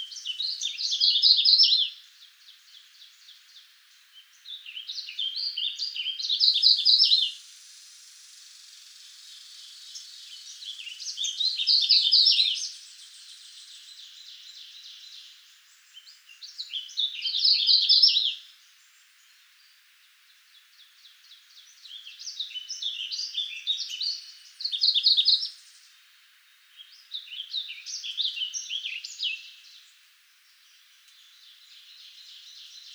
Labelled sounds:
Warbling Vireo (Vireo gilvus)
- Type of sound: song